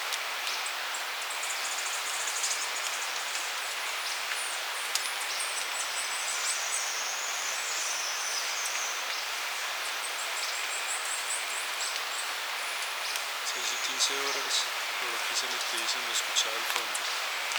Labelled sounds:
Multicolored Tanager (Chlorochrysa nitidissima)